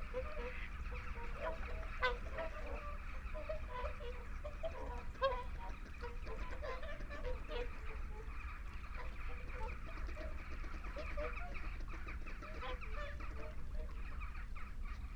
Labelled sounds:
Whooper Swan (Cygnus cygnus)